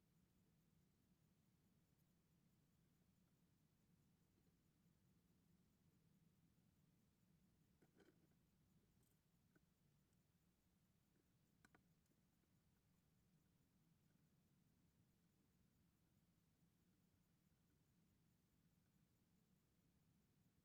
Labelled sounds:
Pholidoptera littoralis
- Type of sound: calling song